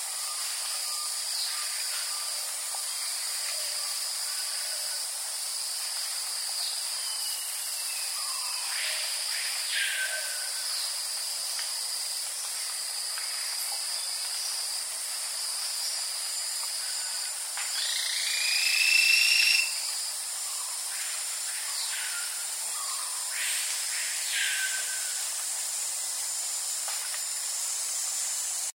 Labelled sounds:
Chestnut-winged Hookbill (Ancistrops strigilatus)
- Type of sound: call, song
- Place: Yasuni NP at Parakeet Lick, Orellana, Ecuador
- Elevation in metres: 250
- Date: 2010-02-15 15:25
- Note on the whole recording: Probably delayed response to playback from a bird about 8m up on terra firme ridge. First two dry calls, then a short song